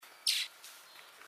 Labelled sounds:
Grey-breasted Martin (Progne chalybea)
- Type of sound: call
- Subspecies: chalybea
- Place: Jaltenango de la Paz, Angel Albino Corzo, Chiapas, Mexico
- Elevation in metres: 600
- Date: 2015-03-22 06:10
- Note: single call as it flew out of a hole